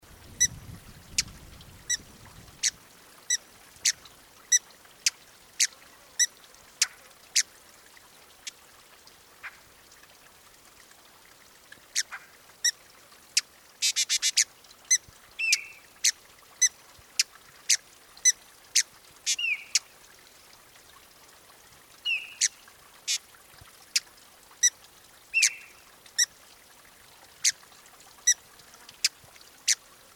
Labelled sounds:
Hooded Visorbearer (Augastes lumachella)
- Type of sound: song
- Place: Morro do Pai Inácio, Chapada Diamantina, Bahia, Brazil
- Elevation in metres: 1100
- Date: 2008-04-01 14:00